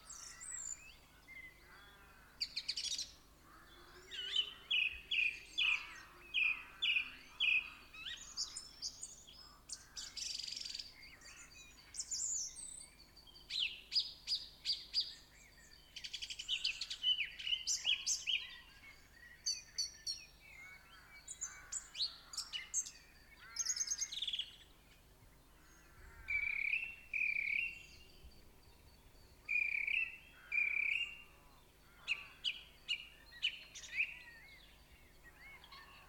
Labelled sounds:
Song Thrush (Turdus philomelos)